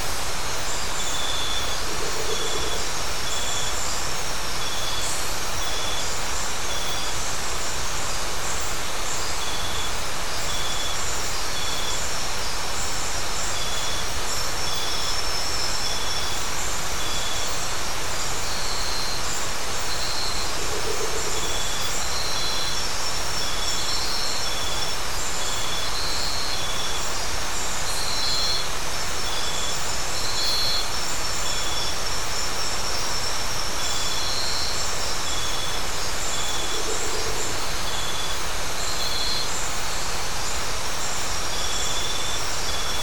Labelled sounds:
Band-bellied Owl (Pulsatrix melanota)
- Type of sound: song